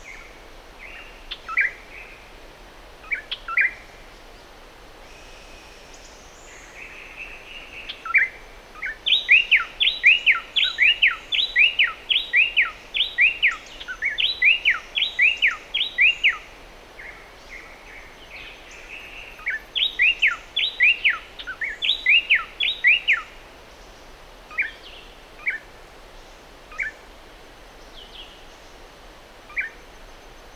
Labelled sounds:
Long-billed Wren (Cantorchilus longirostris)